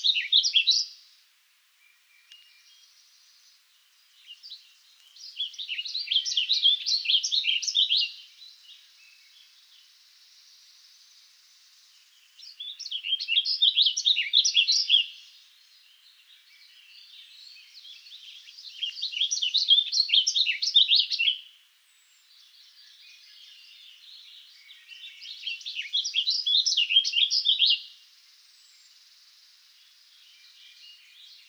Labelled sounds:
Warbling Vireo (Vireo gilvus)
- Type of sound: song